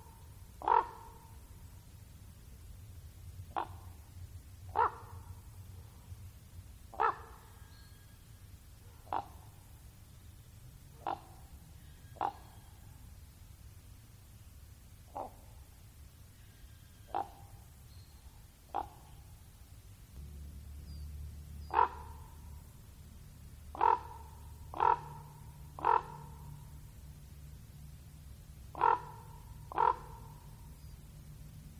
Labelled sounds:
Northern Raven (Corvus corax)
- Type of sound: call